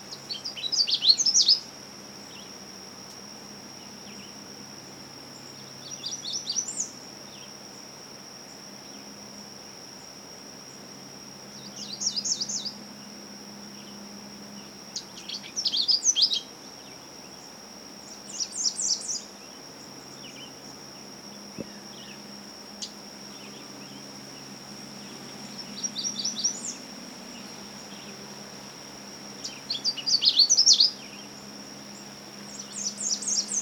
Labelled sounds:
Canada Warbler (Cardellina canadensis)